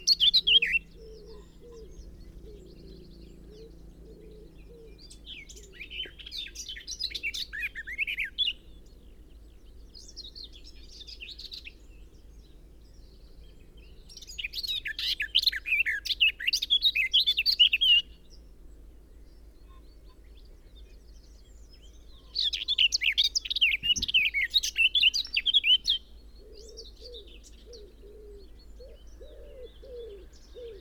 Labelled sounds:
Garden Warbler (Sylvia borin)
- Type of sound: song
- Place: Ryedale District (near West Lutton), North Yorkshire, England, United Kingdom
- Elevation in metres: 100
- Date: 2018-05-08 06:31